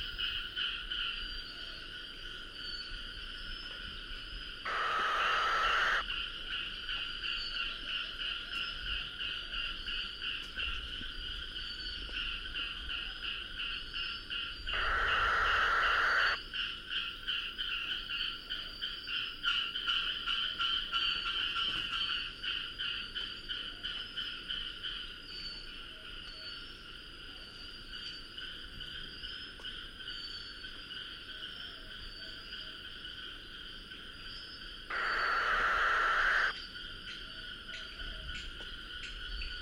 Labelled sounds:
Red Owl (Tyto soumagnei)
- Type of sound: call